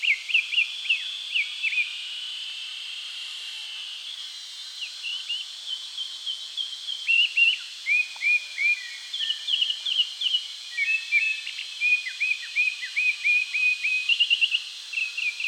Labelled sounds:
Bearded Scrub Robin (Cercotrichas quadrivirgata)
- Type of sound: song